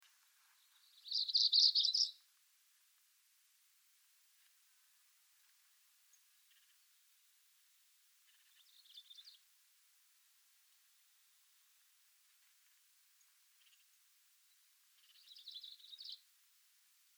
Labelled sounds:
Black-throated Grey Warbler (Setophaga nigrescens)
- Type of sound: call, song
- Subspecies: halseii
- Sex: male
- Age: adult
- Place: Paradise Cemetery, Chiricahua Mountains, Cochise County, Arizona, United States
- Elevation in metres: 1600
- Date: 2020-04-07 07:32
- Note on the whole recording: two males, recently arrived in breeding habitat, mostly chasing each silently or with occasional calls notes, both singing occasionally while not chasing; probably songs from both birds; in pinyon-juniper woodland; interval shortened at 4:52, after which one of the males singing and calling while foraging 2-5 m up in a juniper and a small oak, the longest gap in songs while it wrestled with an insect that it had knocked to the ground; this second section "better", but still some long gaps between songs